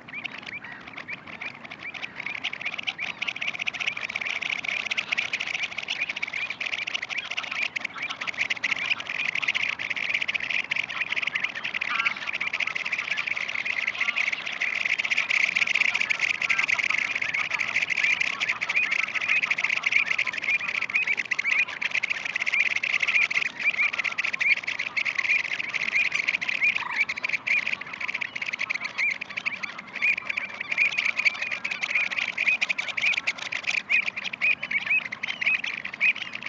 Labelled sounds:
Pied Avocet (Recurvirostra avosetta)
- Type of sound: arguing over territory